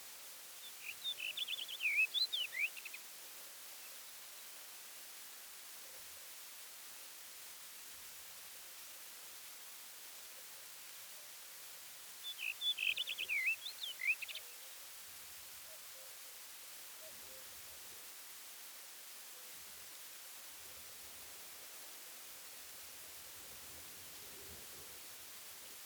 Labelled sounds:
Common Rock Thrush (Monticola saxatilis)